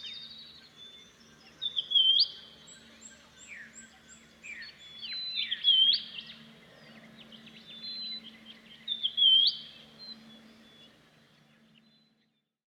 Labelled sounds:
Southern Scrub Robin (Drymodes brunneopygia)
- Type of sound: song